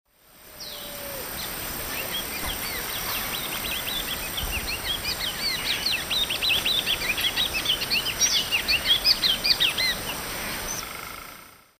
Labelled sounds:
Large-billed Seed Finch (Sporophila crassirostris)
- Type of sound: song
- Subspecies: crassirostris
- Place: Orellana: 'Yuturi Lodge', s-bank Río Napo, Ecuador
- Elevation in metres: 220